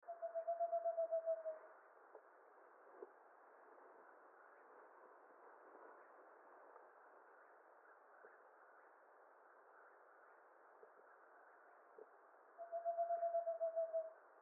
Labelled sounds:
Whiskered Screech Owl (Megascops trichopsis)
- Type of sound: song
- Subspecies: aspersus
- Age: adult
- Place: Rucker Canyon, Chiricahua Mountains, United States
- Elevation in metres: 1800
- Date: 2020-05-05 00:16
- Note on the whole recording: changing perches frequently; several intervals altered; large moon